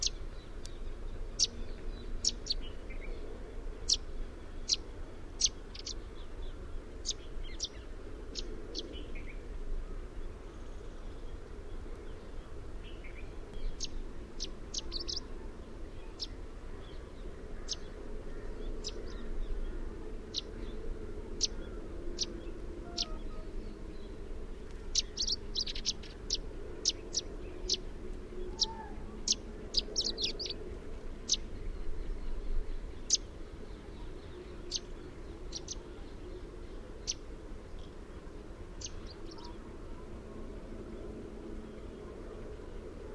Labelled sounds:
Tickell's Leaf Warbler (Phylloscopus affinis)
- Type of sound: call
- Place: Shreenagar Rural, Bharatpur, Rajasthan, India
- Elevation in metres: 180
- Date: 2002-03-05 11:00